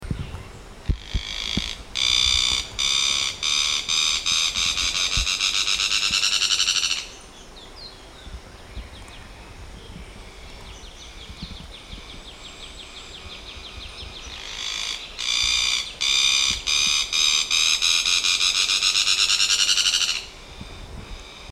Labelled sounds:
Fire-tufted Barbet (Psilopogon pyrolophus)
- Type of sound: song
- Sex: male
- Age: adult
- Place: Telecom loop. Fraser's Hill (Bukit Fraser), Pahang, Malaysia
- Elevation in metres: 1300
- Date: 2022-06-02 07:00